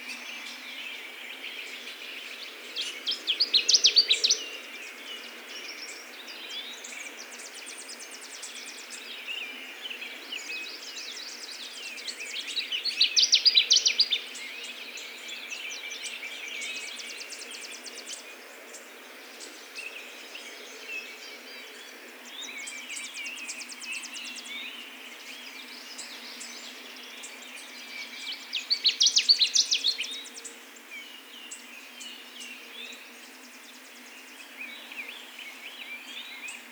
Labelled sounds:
Connecticut Warbler (Oporornis agilis)